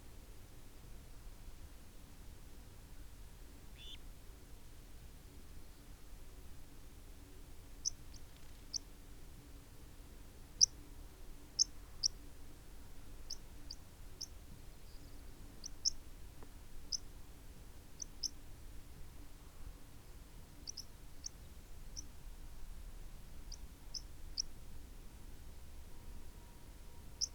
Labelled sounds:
Corn Bunting (Emberiza calandra)